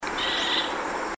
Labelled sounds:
Spot-crowned Euphonia (Euphonia imitans)
- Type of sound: call
- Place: Rincon, Puntarenas, Costa Rica
- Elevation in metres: 0
- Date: 2012-07-05